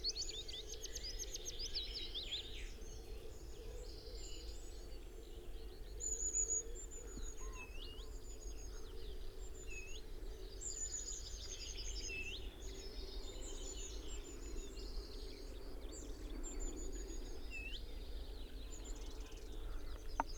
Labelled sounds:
Long-tailed Tit (Aegithalos caudatus)
- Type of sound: call
- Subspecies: rosaceus
- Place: Ryedale District, (near West Lutton), North Yorkshire, England, United Kingdom
- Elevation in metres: 100
- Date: 2019-06-13
- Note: Long-tailed tit call ... not filtered ... parabolic ... background noise ... recorded early morning